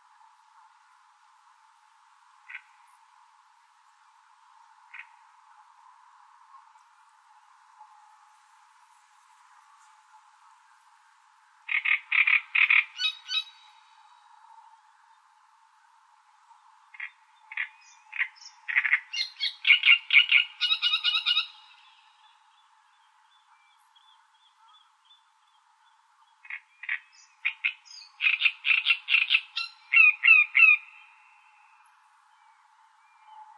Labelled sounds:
Great Reed Warbler (Acrocephalus arundinaceus)
- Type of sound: song